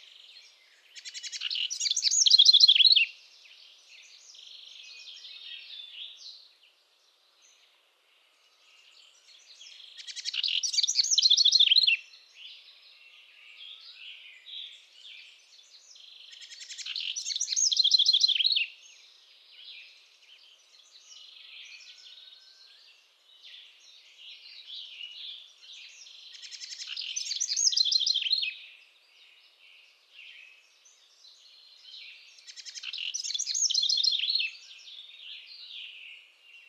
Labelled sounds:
House Wren (Troglodytes aedon)
- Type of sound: song